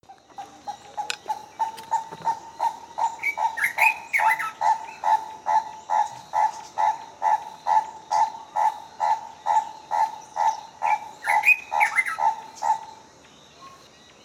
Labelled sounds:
Purple-crested Turaco (Gallirex porphyreolophus)
- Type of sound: song
- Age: adult
- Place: Masvingo, Masvingo Province, Zimbabwe
- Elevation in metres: 1100
- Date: 2019-12-09 08:00
- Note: Bird calling from forest in a large garden in mid summer, early in the morning